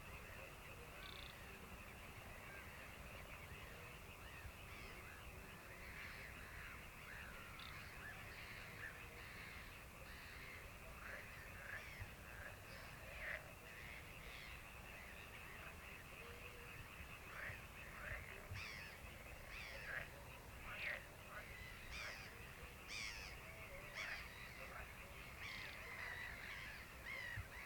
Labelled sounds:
Baillon's Crake (Zapornia pusilla)
- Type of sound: song